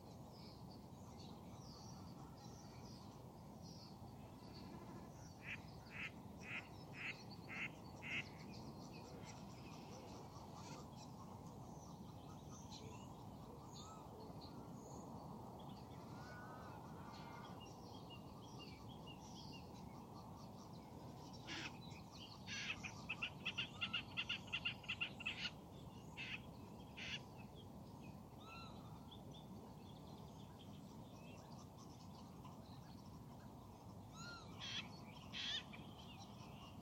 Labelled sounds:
Common Snipe (Gallinago gallinago)
- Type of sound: call